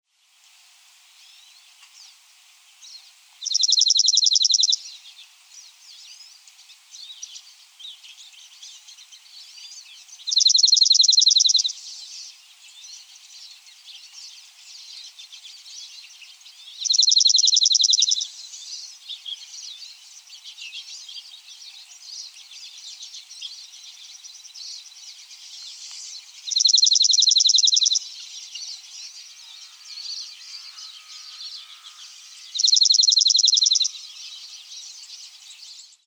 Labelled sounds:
Dark-eyed Junco (Junco hyemalis)
- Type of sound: song
- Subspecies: hyemalis
- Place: Stoneham-et-Tewkesbury, La Jacques-Cartier, Québec, Canada
- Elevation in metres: 380
- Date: 2012-04-09 09:09
- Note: One adult singing from the top of a Black Spruce